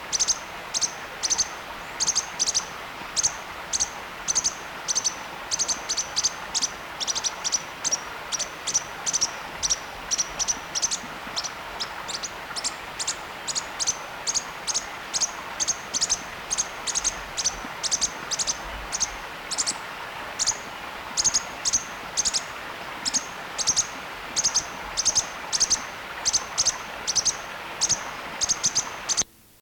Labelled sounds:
Pallid Spinetail (Cranioleuca pallida)
- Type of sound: call